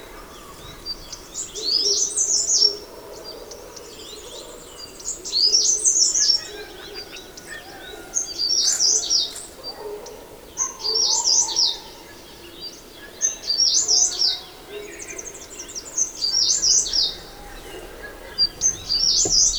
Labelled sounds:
Grey-hooded Warbler (Phylloscopus xanthoschistos)
- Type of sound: song